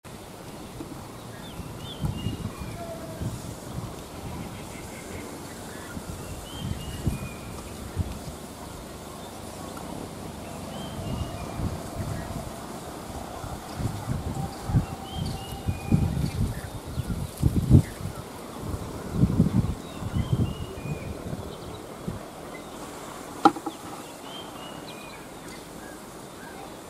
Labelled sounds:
Puff-throated Babbler (Pellorneum ruficeps)
- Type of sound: song
- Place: Mulshi, Maharashtra, India
- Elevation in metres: 700
- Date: 2019-05-09 04:00